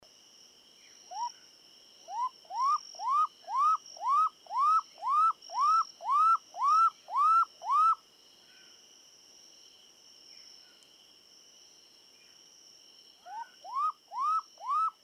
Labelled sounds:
Fiery-necked Nightjar (Caprimulgus pectoralis)
- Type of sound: song
- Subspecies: pectoralis
- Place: Greater Plettenberg Bay (near Plettenberg Bay), South Cape DC, Western Cape, South Africa
- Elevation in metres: 80
- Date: 1964-12-23 02:30